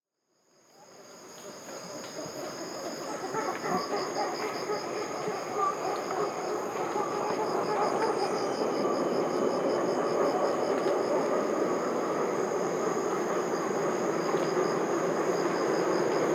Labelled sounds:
Blyth's Hornbill (Rhyticeros plicatus)
- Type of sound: call
- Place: Weda, Central Halmahera, North Maluku, Indonesia
- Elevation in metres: 80
- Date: 2019-09-01 07:30
- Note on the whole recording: Large flock of 40+ birds flying overhead with calls and the collective sound of their wingbeats